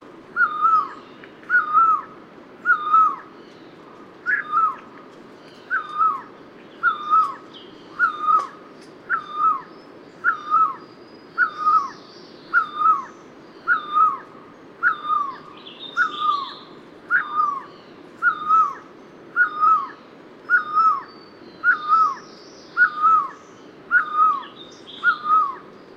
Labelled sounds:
Great Barbet (Psilopogon virens)
- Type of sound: song
- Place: Baihualing, Gaoligongshan, Yunnan, China
- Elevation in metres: 2600
- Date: 2014-04-25 18:30